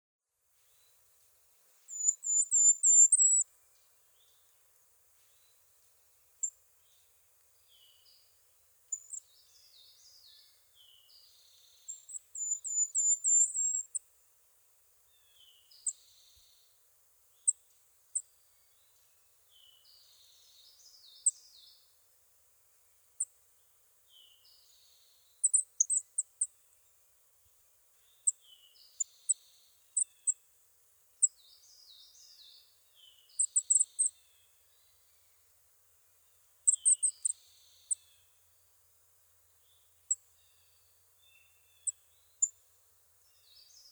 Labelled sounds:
Golden-crowned Kinglet (Regulus satrapa)
- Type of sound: call, flight call
- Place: Laudholm Farms, Wells, Maine, United States
- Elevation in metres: 10
- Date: 2012-05-18 09:53
- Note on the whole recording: It briefly called in short flight at 1:08 in recording (quick triple call)